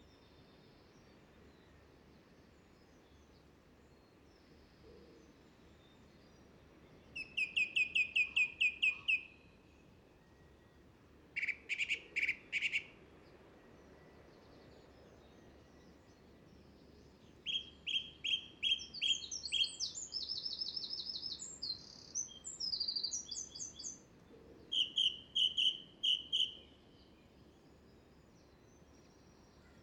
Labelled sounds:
Song Thrush (Turdus philomelos)
- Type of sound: song